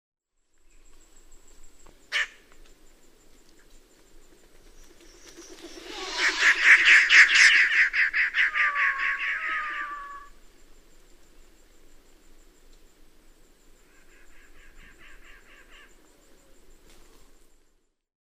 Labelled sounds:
Sickle-billed Vanga (Falculea palliata)
- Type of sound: call
- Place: Ankarafantsika NP, Mahajanga, Madagascar
- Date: 2012-10-10 16:00